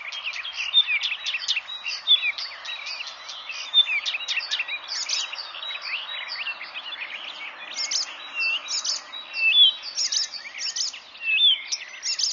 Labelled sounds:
Blyth's Reed Warbler (Acrocephalus dumetorum)